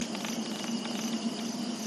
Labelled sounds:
Flappet Lark (Mirafra rufocinnamomea)
- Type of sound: flight call
- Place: Kolwezi, Katanga, Congo (Democratic Republic)
- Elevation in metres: 1300
- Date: 2017-10-28 09:30
- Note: Miombo scrub habitat, bird displaying and flapping about 15 meters in the air